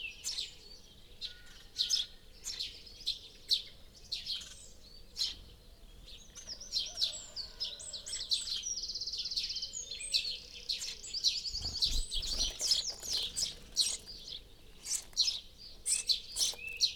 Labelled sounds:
Eurasian Tree Sparrow (Passer montanus)
- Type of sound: call